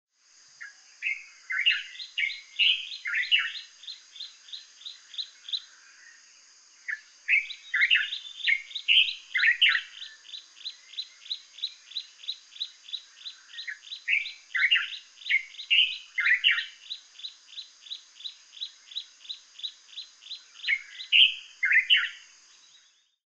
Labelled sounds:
Dark-capped Bulbul (Pycnonotus tricolor)
- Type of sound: song
- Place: Mad Man's crossing, Jimbe drainage, North-western province, Zambia
- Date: 2019-09-23 05:45